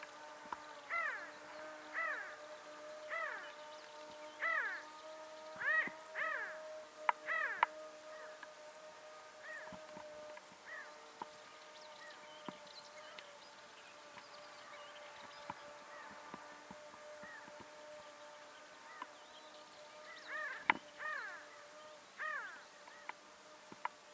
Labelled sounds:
Pin-tailed Sandgrouse (Pterocles alchata)
- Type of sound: flight call
- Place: Garrigues (near Castelldans), Lleida, Catalunya, Spain
- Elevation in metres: 320
- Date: 2019-06-08 08:08
- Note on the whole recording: Flight calls from a small flock of Pin-tailed Sandgrouse. Some interference from a distant chainsaw(?), otherwise acoustics were good. High pass filter applied below 1kHz